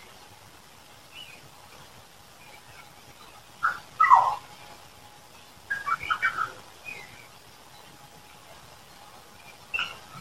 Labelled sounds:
Eurasian Jay (Garrulus glandarius)